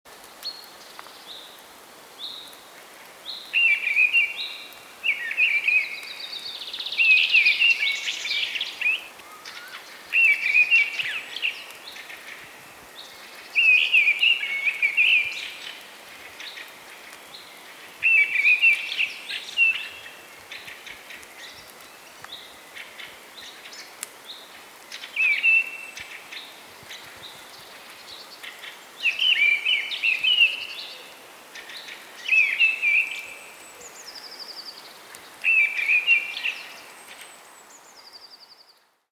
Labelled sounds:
Mistle Thrush (Turdus viscivorus)
- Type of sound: song
- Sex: male
- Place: Ruotila, Kouvola, Kymenlaakso, Finland
- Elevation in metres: 40
- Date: 2016-04-30 19:18